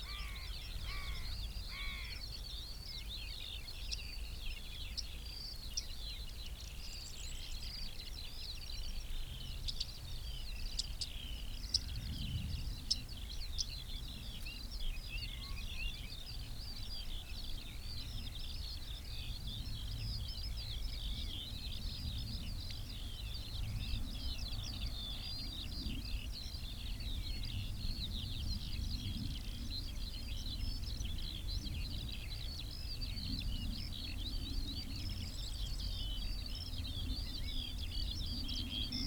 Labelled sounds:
Corn Bunting (Emberiza calandra)